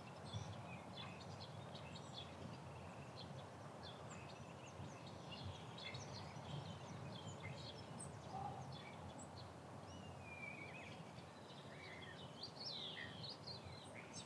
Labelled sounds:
Common Starling (Sturnus vulgaris)